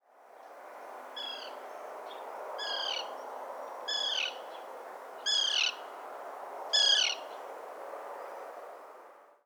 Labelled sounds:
Common Tern (Sterna hirundo)
- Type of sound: flight call
- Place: Tartu, Tartu City, Tartu maakond, Estonia
- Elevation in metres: 70
- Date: 2023-07-30 06:00